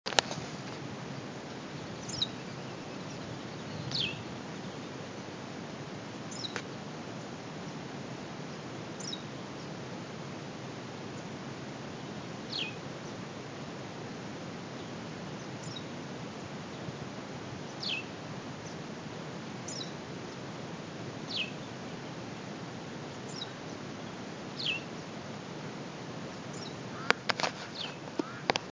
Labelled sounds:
Kenya Sparrow (Passer rufocinctus)
- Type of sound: call
- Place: Oldoinyo Sambu, Arusha, Tanzania
- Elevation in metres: 1400
- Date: 2018-12-01